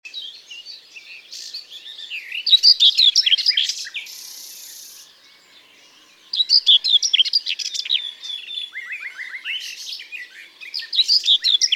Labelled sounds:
Common Whitethroat (Curruca communis)
- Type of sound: song
- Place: Laakse Strand, Zeewolde, Netherlands
- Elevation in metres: 0
- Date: 2009-05-23 11:00